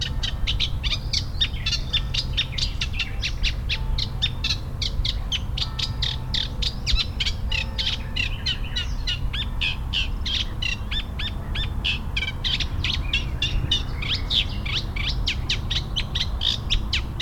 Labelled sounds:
Eurasian Reed Warbler (Acrocephalus scirpaceus)
- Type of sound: song
- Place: Lancone di Gussola Cremona IWC reserve, Italy
- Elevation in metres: 20
- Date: 2009-05-20 09:00